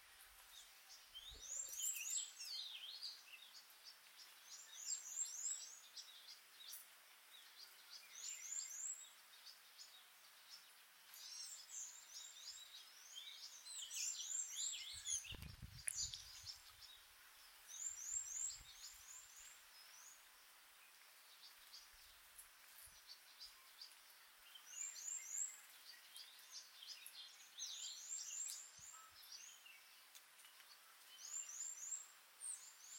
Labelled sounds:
Red-cheeked Cordon-bleu (Uraeginthus bengalus)
- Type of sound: call